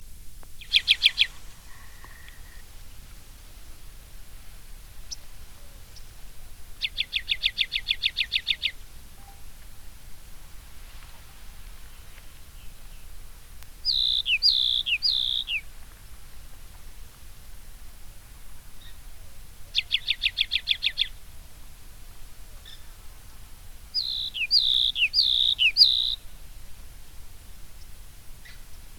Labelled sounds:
Rock Wren (Salpinctes obsoletus)
- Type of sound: song
- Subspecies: neglectus
- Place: Teotitlan, Oaxaca 1500 -, Mexico
- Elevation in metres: 1600
- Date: 2001-03-21 11:00